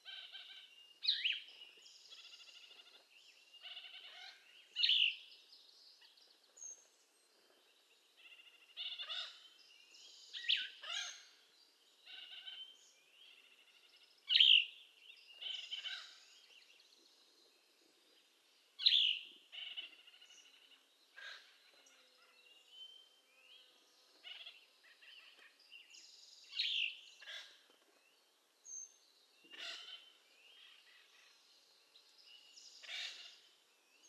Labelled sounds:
White-breasted Nuthatch (Sitta carolinensis)